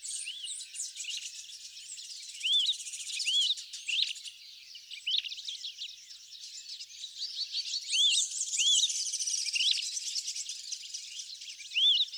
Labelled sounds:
Pileated Flycatcher (Xenotriccus mexicanus)
- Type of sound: dawn song